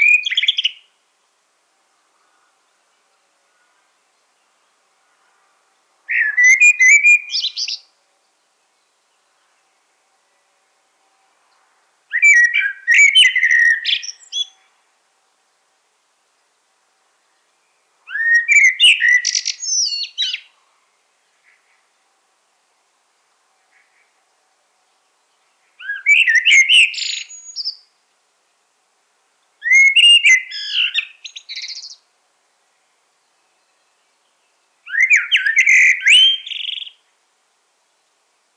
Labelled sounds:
Common Blackbird (Turdus merula)
- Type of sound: song